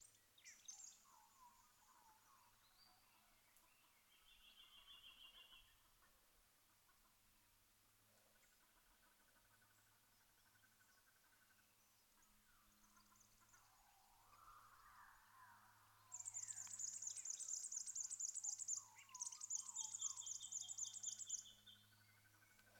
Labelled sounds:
Western Thornbill (Acanthiza inornata)
- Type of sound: call
- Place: Old Mill Dam, Dryandra Woodland, Western Australia, Australia
- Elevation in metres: 320
- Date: 2021-07-14 08:00
- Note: A number of individuals interacting, perhaps fighting, and vocalising very loudly starting at 0:16. Recording not modified significantly. High-pass filter run in Audacity to remove background noise